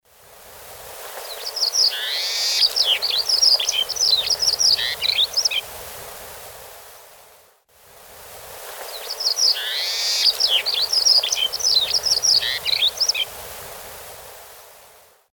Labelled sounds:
Paramo Pipit (Anthus bogotensis)
- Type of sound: song, song in flight
- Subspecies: bogotensis
- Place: Cotopaxi: Hacienda Yanahurco, Ecuador
- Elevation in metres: 3600